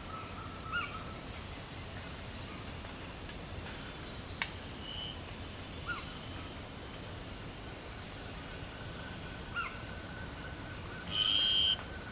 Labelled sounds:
Southern Nightingale-Wren (Microcerculus marginatus)
- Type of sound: song